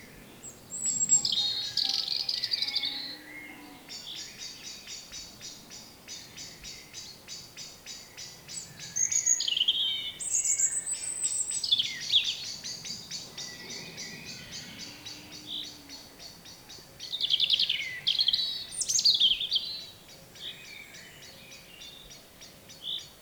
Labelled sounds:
European Robin (Erithacus rubecula)
- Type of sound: song